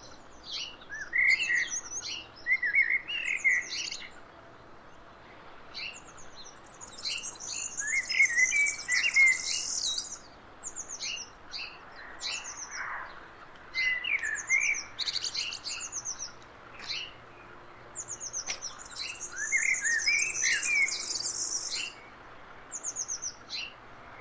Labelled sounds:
Common Blackbird (Turdus merula)
- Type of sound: song